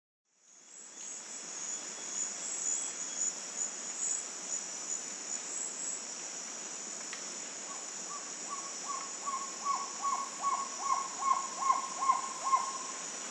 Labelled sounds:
Black-tailed Trogon (Trogon melanurus)
- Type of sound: song
- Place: Reserva Florestal Adolpho Ducke, Manaus, Amazonas, Brazil
- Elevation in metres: 80
- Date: 2014-07-21 10:00